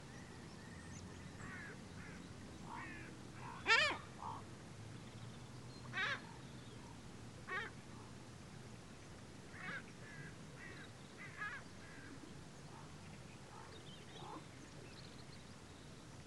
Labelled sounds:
Lesser Black-backed Gull (Larus fuscus)
- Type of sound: flight call
- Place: Ballyvoge, Cork, County Cork, Ireland
- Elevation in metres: 50
- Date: 2022-01-01 09:20